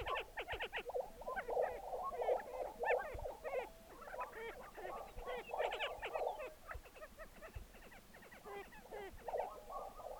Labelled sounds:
Lesser Prairie Chicken (Tympanuchus pallidicinctus)
- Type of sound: male lekking sounds